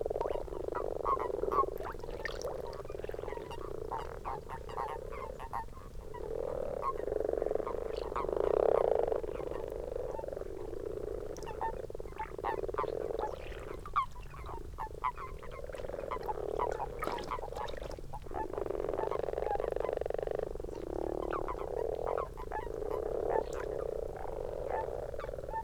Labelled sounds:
Common Frog (Rana temporaria)
- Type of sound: advertisement call